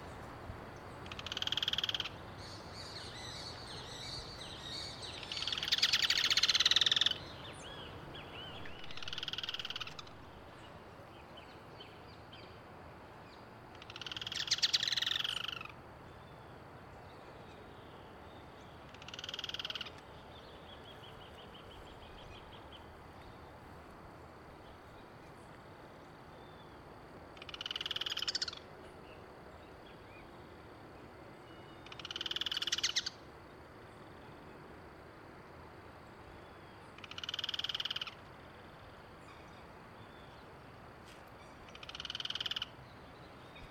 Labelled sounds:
Yellow-chinned Spinetail (Certhiaxis cinnamomeus)
- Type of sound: call